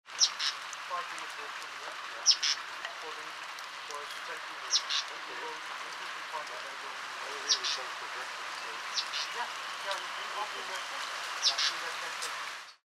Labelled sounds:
Carp's Tit (Melaniparus carpi)